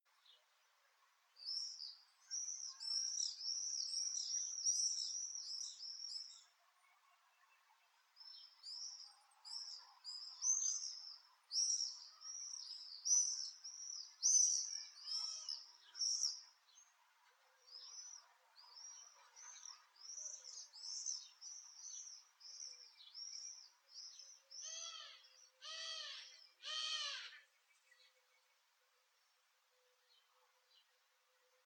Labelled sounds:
Common Swift (Apus apus)
- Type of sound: flight call
- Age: adult
- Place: Osijek, Općina Osijek, Osječko-baranjska županija, Croatia
- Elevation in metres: 90
- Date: 2021-05-13 18:30